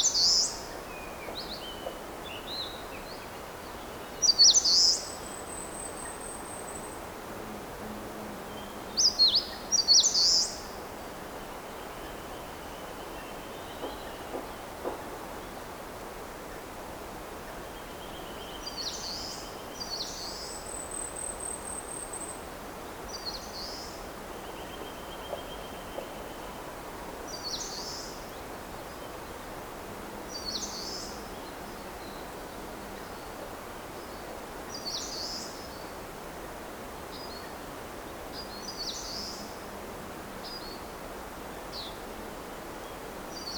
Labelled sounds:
Eastern Crowned Warbler (Phylloscopus coronatus)
- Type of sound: call